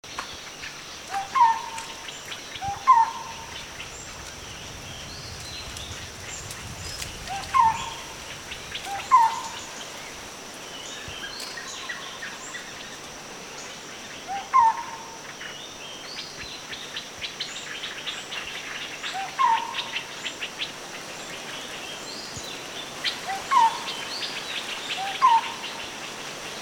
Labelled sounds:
Lineated Barbet (Psilopogon lineatus)
- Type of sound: song
- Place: eBird hotspot: Baan Maka Nature Lodge, Kaeng Krachan, Thailand
- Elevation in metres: 140
- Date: 2014-03-15 14:00
- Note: One in tall trees at resort